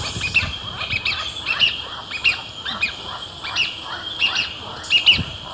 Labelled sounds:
White-throated Barbtail (Premnoplex tatei)
- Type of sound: call
- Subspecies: tatei
- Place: Cerro Negro, Monagas, Venezuela
- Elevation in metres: 1200
- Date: 1994-08-27
- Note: ID certainty 100%. (Archiv. tape 9 side B track 7 seq. B)